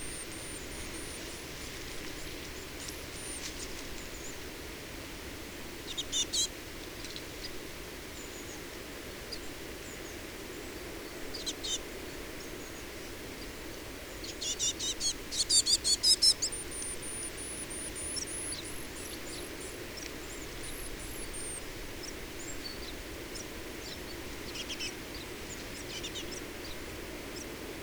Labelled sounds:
Eurasian Blue Tit (Cyanistes caeruleus)
- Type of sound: fightin